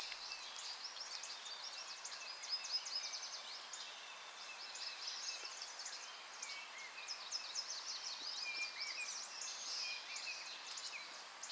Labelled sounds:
Baltimore Oriole (Icterus galbula)
- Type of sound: dawn song
- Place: Ten Mile River Scout Reservation, Narrowsburg, Tusten, New York, United States
- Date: 2016-05-14 5:00